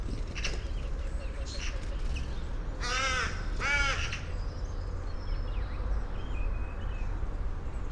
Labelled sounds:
Hooded Crow (Corvus cornix)
- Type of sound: call
- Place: Ireland (near Cobh), Cork, County Cork, Ireland
- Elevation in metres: 30
- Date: 2021-02-06 9:00
- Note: Passively-recorded with a Dodotronic Hi-Sound Stereo Parabola + Olympus LS-12 recorder, set to record throughout the day, pointing at a bird feeding station in a privately-owned garden